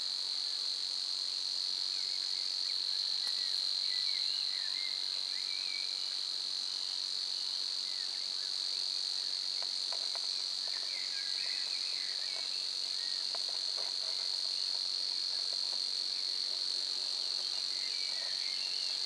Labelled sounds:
Savi's Warbler (Locustella luscinioides)